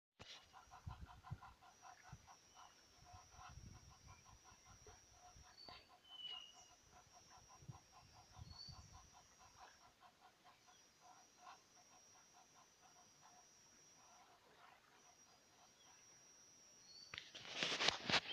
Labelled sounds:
Egyptian Goose (Alopochen aegyptiaca)
- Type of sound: call
- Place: Rubondo island NP, Tanzania
- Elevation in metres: 1117
- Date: 2019-06-22 15:37
- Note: two individuals moving side by side